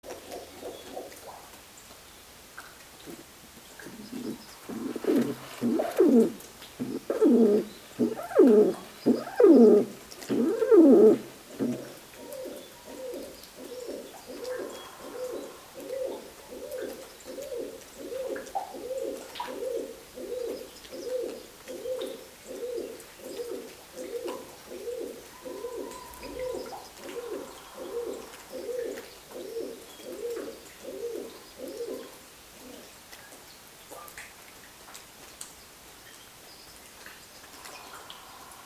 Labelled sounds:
Hill Pigeon (Columba rupestris)
- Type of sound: song
- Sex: male
- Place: Khorolskiy rayon, Primorskiy kray, Russian Federation
- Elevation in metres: 100
- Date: 2015-05-03 08:30